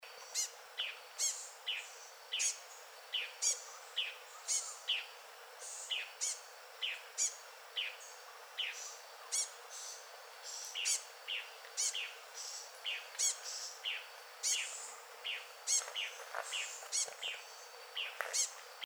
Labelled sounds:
Rufous-headed Tanager (Hemithraupis ruficapilla)
- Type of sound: call
- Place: Parque Estadual Intervales, SP, Brazil
- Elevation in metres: 850
- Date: 2011-02-15 17:57